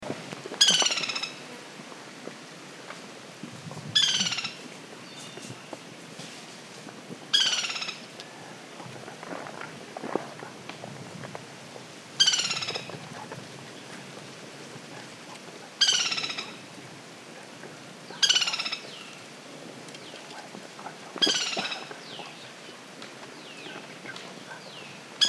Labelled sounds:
White-naped Woodpecker (Chrysocolaptes festivus)
- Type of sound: call
- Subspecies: festivus
- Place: Melghat Tiger Reserve, Maharashtra, India
- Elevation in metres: 650
- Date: 2013-01-31 06:30
- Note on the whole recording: Calling whilst feeding